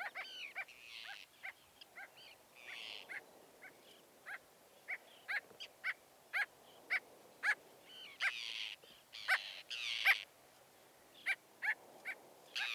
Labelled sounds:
Bridled Tern (Onychoprion anaethetus)
- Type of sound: flight call